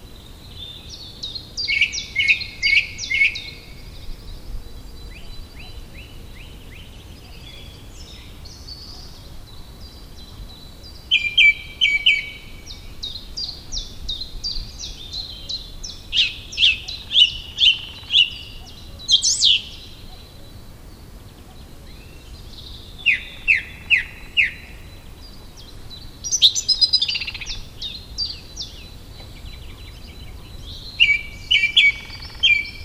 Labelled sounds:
Song Thrush (Turdus philomelos)
- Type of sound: song